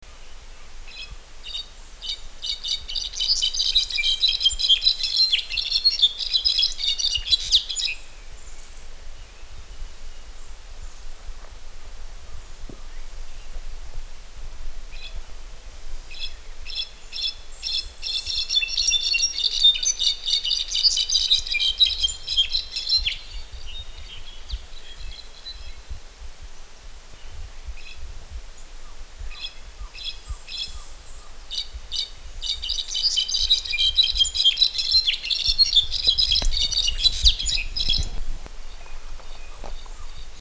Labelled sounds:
Brown-backed Solitaire (Myadestes occidentalis)
- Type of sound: Song
- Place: Fuentes Georginas, Zunil, Guatemala
- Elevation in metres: 2500
- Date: 1991-04-11 07:00